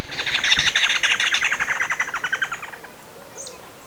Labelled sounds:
Brown Babbler (Turdoides plebejus)
- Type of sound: song
- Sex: female, male
- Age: adult
- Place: West Kanyada (near Rodi Kopany), Asego, Homa Bay County, Kenya
- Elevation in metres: 1400
- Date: 2023-06-04 07:00